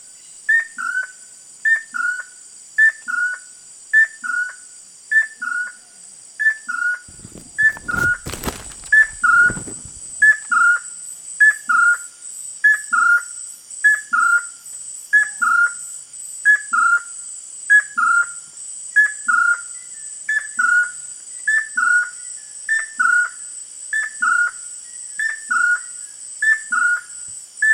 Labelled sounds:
Chestnut-headed Crake (Rufirallus castaneiceps)
- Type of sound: song
- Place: Tierra Blanca, Loreto, Peru
- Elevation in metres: 170
- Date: 2013-06-15 17:30